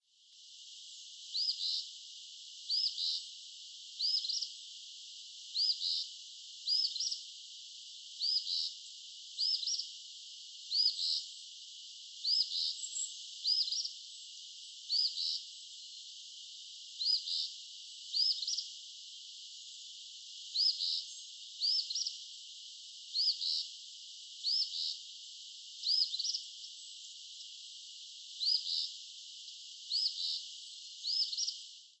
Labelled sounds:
Eastern Phoebe (Sayornis phoebe)
- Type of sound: song
- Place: Oak Hill, Davidson County, Tennessee, United States
- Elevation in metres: 240
- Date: 2014-03-15 08:00
- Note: Recording amplified slightly and background removed. Habitat: Beside small lake and stream, deciduous tree atop high branch. Behavior: perched still. Plumage: Basic